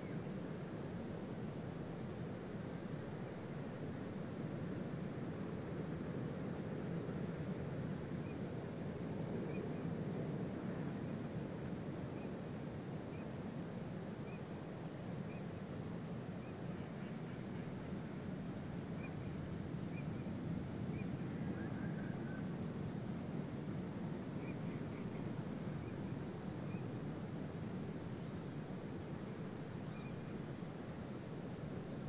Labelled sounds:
Redwing (Turdus iliacus)
- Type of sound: nocturnal flight call